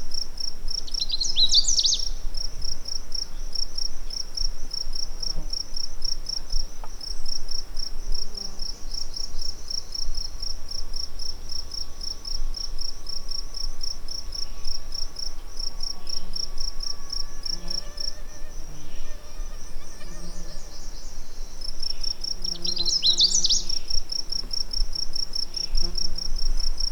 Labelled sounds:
Canada Warbler (Cardellina canadensis)
- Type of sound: song